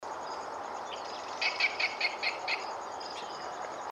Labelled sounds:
Least Bittern (Ixobrychus exilis)
- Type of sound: call
- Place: Tres Rios Overbank Wetlands, Maricopa County, Arizona, United States
- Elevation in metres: 300
- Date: 2014-07-19 07:13